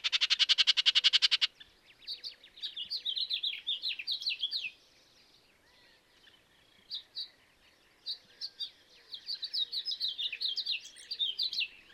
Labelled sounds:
Bullock's Oriole (Icterus bullockii)